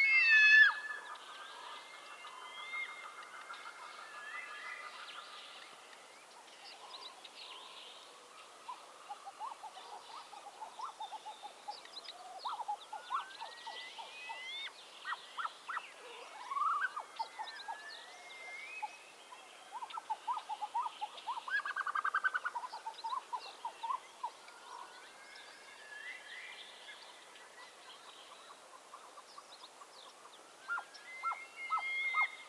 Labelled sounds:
Altai Snowcock (Tetraogallus altaicus)